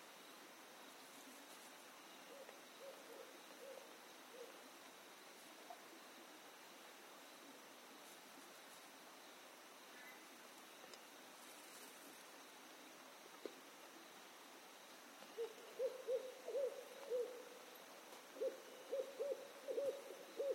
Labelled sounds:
Fulvous Owl (Strix fulvescens)